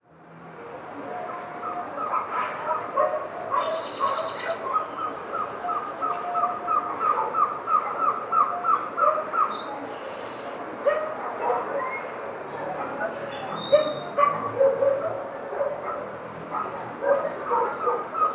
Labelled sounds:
Gartered Trogon (Trogon caligatus)
- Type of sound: song
- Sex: male
- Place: Xalapa Enríquez, Xalapa, Veracruz, Mexico
- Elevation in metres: 1400
- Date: 2016-06-03 10:30
- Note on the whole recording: Periurban area near to Parque el Haya. Code: HAYA052839Trogon_calligatus